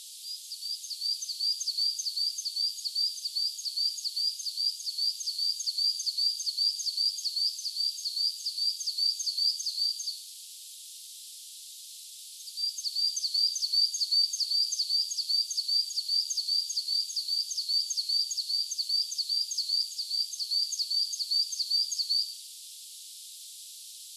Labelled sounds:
Coal Tit (Periparus ater)
- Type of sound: song